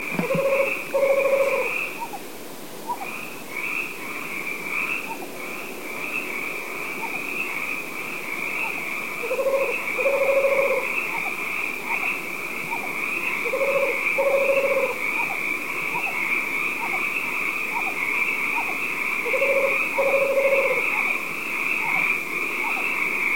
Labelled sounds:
Western Screech Owl (Megascops kennicottii)
- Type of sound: alarm call, call
- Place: Big Dalton Canyon, Glendora, Los Angeles County, California, United States
- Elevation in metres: 380
- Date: 2016-01-24 18:04
- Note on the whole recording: Male and female western screech owls. Recorded in coast live oaks in a deep canyon on the northwest- facing slope. Equipment: Sony PCM-M10, Sennheiser ME62, and a Telinga 22 inch dish. Modifications to the file: cropped and amplified by 40 dB